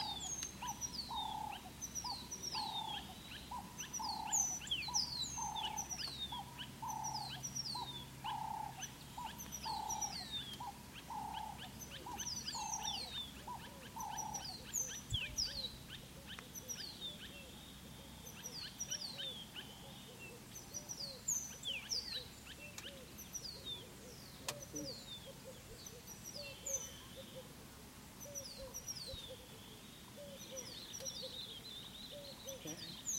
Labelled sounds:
Swallow-tailed Bee-eater (Merops hirundineus)
- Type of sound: call
- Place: Port Alfred, Western District, Eastern Cape, South Africa
- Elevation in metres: 110
- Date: 2015-05-27 15:30